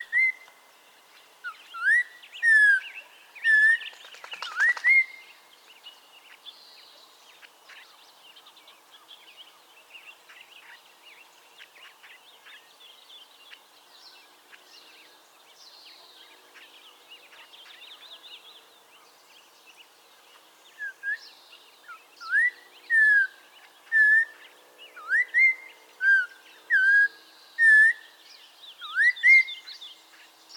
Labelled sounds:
Audubon's Oriole (Icterus graduacauda)
- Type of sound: song
- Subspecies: dickeyae
- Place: San Pablo Etla, Oaxaca, Mexico
- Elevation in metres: 1700
- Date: 2021-04-09 08:30